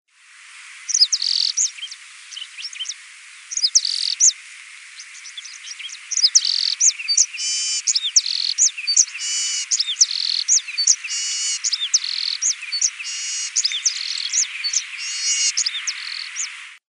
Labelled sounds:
Hellmayr's Pipit (Anthus hellmayri)
- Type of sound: song
- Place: Punta Rasa, Buenos Aires, Argentina